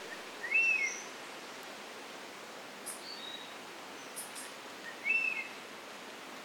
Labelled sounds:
Black Hawk-Eagle (Spizaetus tyrannus)
- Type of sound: call, song
- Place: Meerzorg, Meerzorg, Commewijne, Suriname
- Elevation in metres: 10
- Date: 2019-03-02 00:00